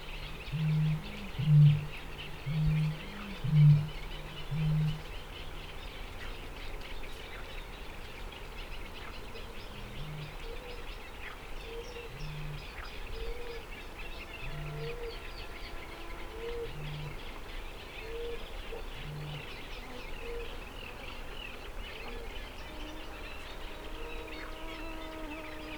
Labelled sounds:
Eurasian Bittern (Botaurus stellaris)
- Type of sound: song